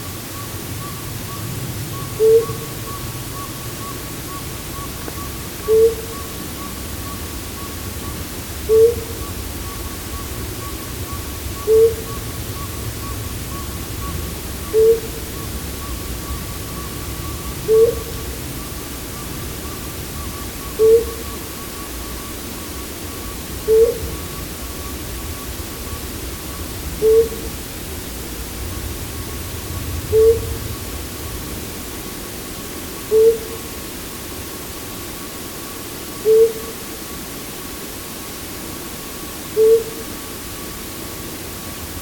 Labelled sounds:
Flammulated Owl (Psiloscops flammeolus)
- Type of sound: song